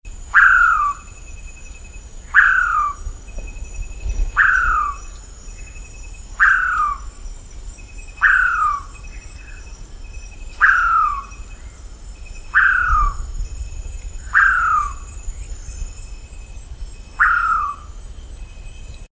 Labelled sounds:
Ocellated Poorwill (Nyctiphrynus ocellatus)
- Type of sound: song
- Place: Gália, São Paulo, Brazil
- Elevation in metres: 700
- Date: 2015-09-18 18:30